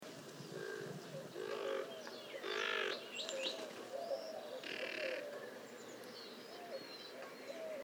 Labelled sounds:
Band-tailed Pigeon (Patagioenas fasciata)
- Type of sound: call
- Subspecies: fasciata
- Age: adult
- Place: Portal, Arizona, United States
- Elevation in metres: 1400
- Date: 2020-05-24 09:00
- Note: a few competitive type growls from a small flock